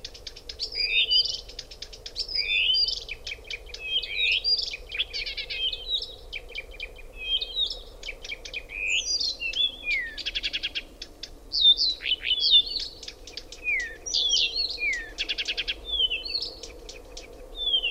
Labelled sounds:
Blyth's Reed Warbler (Acrocephalus dumetorum)